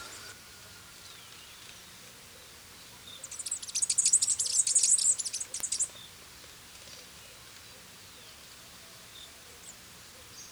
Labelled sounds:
Cinereous Conebill (Conirostrum cinereum)
- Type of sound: song